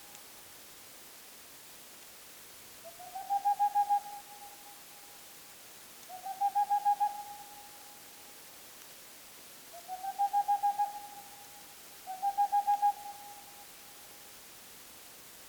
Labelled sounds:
Boreal Owl (Aegolius funereus)
- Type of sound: song